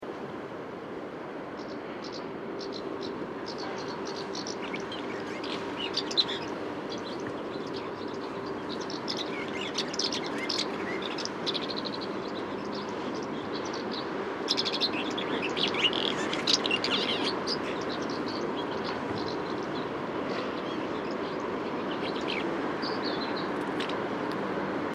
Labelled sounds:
Common House Martin (Delichon urbicum)
- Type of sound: song
- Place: City Hall (near London), Greater London, England, United Kingdom
- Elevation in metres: 0
- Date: 2017-06-16 07:00